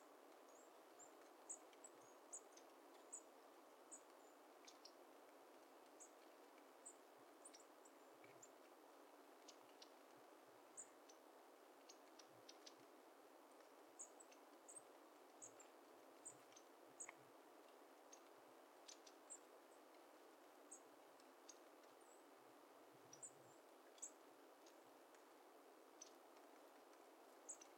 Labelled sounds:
Long-tailed Tit (Aegithalos caudatus)
- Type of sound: call